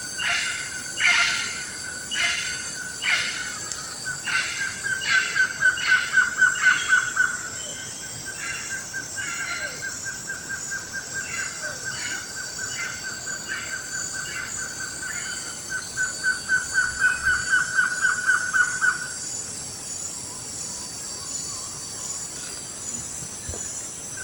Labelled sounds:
Gartered Trogon (Trogon caligatus)
- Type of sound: song